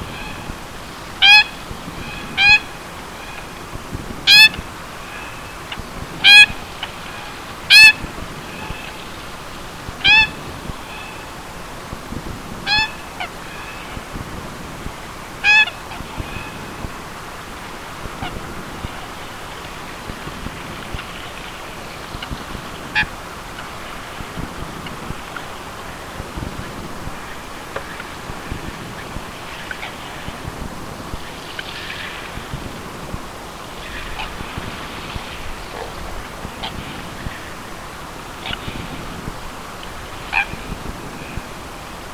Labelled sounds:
Eurasian Coot (Fulica atra)
- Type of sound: call